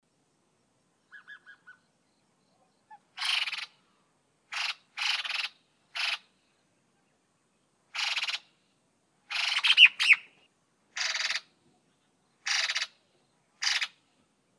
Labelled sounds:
Masked Laughingthrush (Pterorhinus perspicillatus)
- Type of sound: call
- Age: adult
- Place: Hemen, Huangqiang, Haifeng, Shan Wei Shi, Guangdong Province, China
- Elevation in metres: 20
- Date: 2009-11-23 07:00